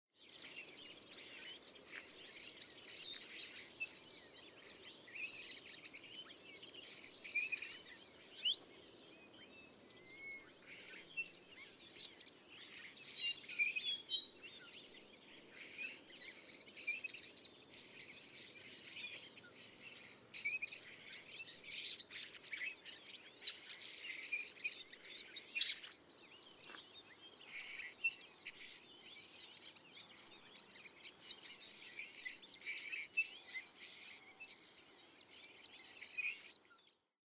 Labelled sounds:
Swee Waxbill (Coccopygia melanotis)
- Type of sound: call
- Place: Kirstenbosch Botanical Garden, Cape Town, Western Cape, South Africa
- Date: 2017-10-02 09:00